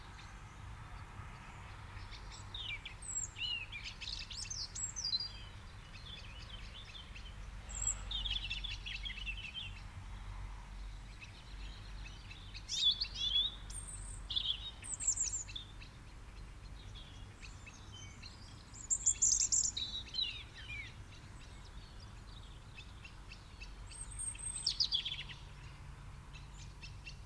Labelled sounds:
European Robin (Erithacus rubecula)
- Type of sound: call, song
- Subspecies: melophilus
- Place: Ryedale District, (near Helperthorpe), North Yorkshire, England, United Kingdom
- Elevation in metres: 80
- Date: 2020-01-25 07:30